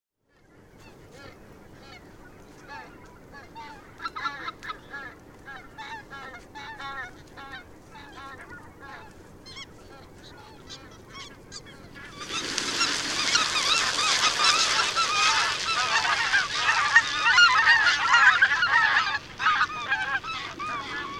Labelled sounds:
Greater White-fronted Goose (Anser albifrons)
- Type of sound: call, flight call
- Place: Doelpolder, Doel, Oost-Vlaanderen, Belgium
- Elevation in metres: 0
- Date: 2021-01-03 09:00